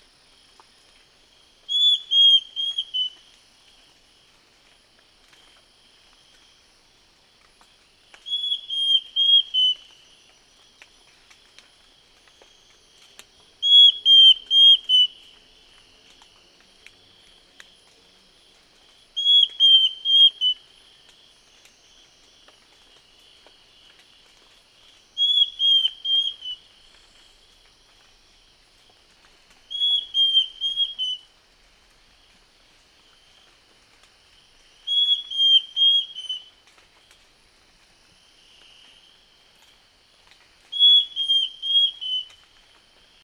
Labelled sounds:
Cordillera Azul Antbird (Myrmoderus eowilsoni)
- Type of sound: song